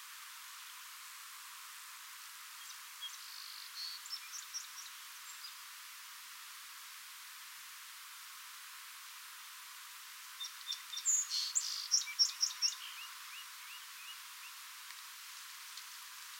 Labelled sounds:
Song Sparrow (Melospiza melodia)
- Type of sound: song